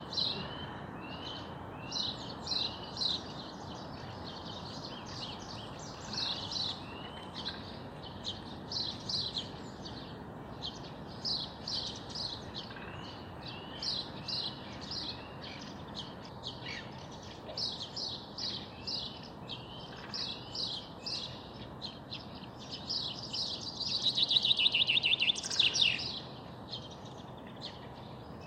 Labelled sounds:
Great Spotted Woodpecker (Dendrocopos major)
- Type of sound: drumming
- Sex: male
- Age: adult
- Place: Vasaparken, Stockholm (near Stockholm), Stockholm Municipality, Stockholms län, Sweden
- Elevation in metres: 30
- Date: 2021-04-14 07:00
- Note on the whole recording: Recording shortened.Several bad parts have been cut away